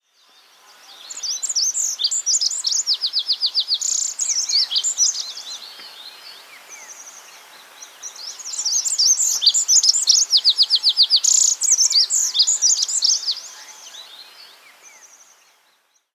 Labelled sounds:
Olive-backed Pipit (Anthus hodgsoni)
- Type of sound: song
- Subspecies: hodgsoni
- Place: Tarkeghyang (near Helambu), Bagmati, Central Region, Nepal
- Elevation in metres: 2600
- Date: 2023-03-31 08:44
- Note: Same individual as XC790411